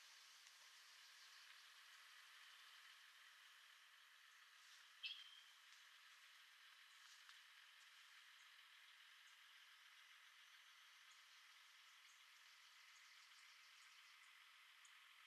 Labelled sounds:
Yellow-bellied Flycatcher (Empidonax flaviventris)
- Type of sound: song